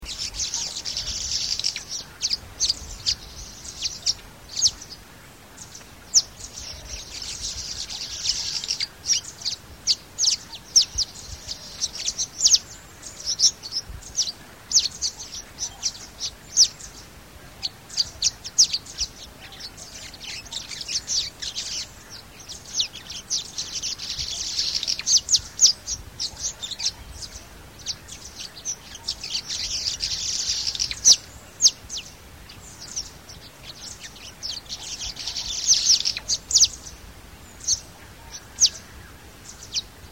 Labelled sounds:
Blue-and-white Swallow (Pygochelidon cyanoleuca)
- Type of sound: call
- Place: Apa Apa, near Chulumani, La Paz, Bolivia
- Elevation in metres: 2000
- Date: 1999-08-07 8:07
- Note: Five birds perched closely together near the nest entrances. At 2300 m